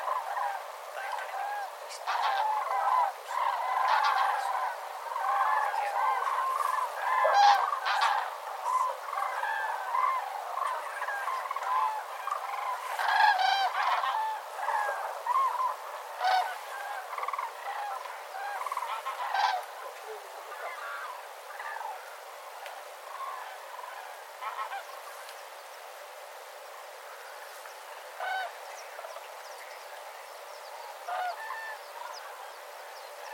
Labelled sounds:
Common Crane (Grus grus)
- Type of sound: flight call